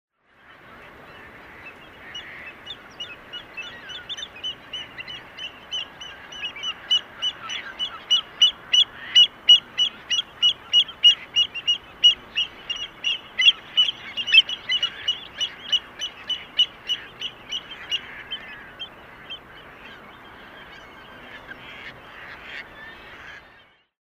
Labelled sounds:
American Avocet (Recurvirostra americana)
- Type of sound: flight call
- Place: Salton Sea - Rock Hill Trail, Imperial County, California, United States
- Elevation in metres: -70
- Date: 2015-04-27 14:05
- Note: pair in flight over water